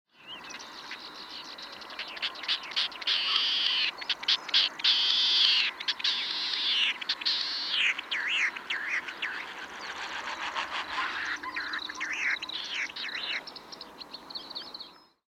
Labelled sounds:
Latham's Snipe (Gallinago hardwickii)
- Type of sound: song
- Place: Kiritappu area, Hokkaido, Japan
- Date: 2015-06-02 17:00